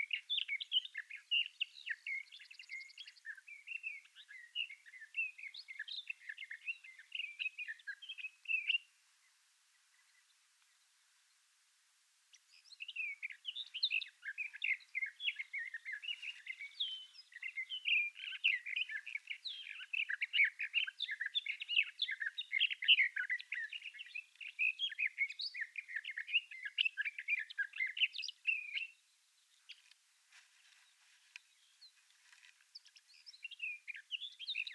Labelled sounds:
Sage Thrasher (Oreoscoptes montanus)
- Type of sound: song